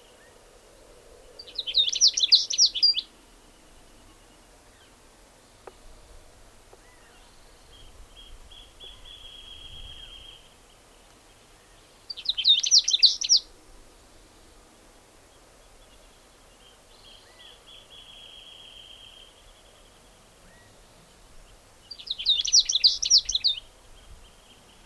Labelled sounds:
Bell's Sparrow (Artemisiospiza belli)
- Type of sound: song